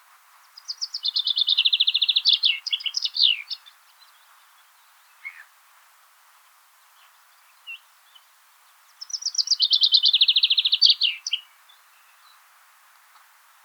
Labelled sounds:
Common Chaffinch (Fringilla coelebs)
- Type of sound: song
- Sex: male
- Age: adult
- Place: Gmina Stary Sącz (near Stary Sącz), nowosądecki, Małopolskie, Poland
- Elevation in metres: 300
- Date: 2021-04-11 11:00